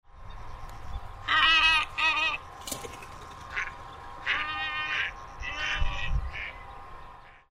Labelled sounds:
Glossy Ibis (Plegadis falcinellus)
- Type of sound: Call
- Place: Sendero Marismas del Barbate, Spain
- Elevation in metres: 2
- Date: 2012-04-03 17:00
- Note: Call uttered while taking flight